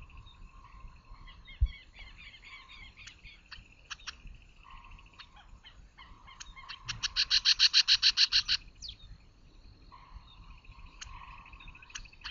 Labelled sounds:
Lesser Grass Finch (Emberizoides ypiranganus)
- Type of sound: song